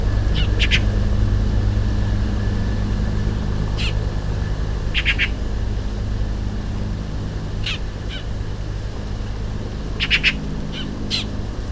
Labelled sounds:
Orange Oriole (Icterus auratus)
- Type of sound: call
- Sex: male
- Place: Tulum, Quintana Roo, Mexico
- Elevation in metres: 10
- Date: 2018-08-02 12:30